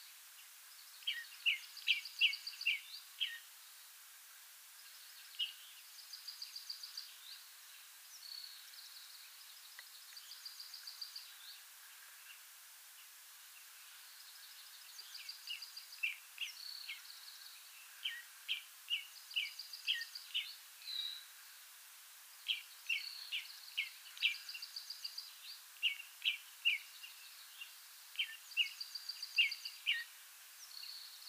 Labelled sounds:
Western Bluebird (Sialia mexicana)
- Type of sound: dawn song